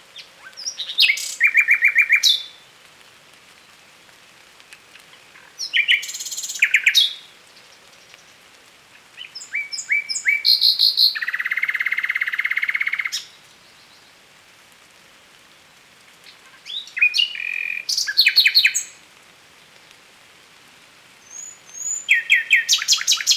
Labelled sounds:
Common Nightingale (Luscinia megarhynchos)
- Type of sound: song